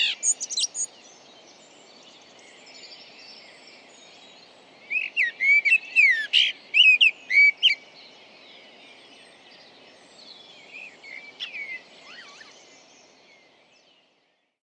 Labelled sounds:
Common Blackbird (Turdus merula)
- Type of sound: song